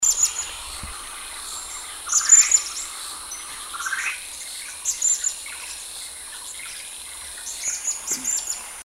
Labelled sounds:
Vernal Hanging Parrot (Loriculus vernalis)
- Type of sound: call
- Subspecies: vernalis
- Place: Kaeng Krachan National Park, KM 26-29, Phetchaburi, Thailand
- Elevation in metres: 750
- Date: 2012-01-25
- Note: Two birds that had just landed in a leafless tree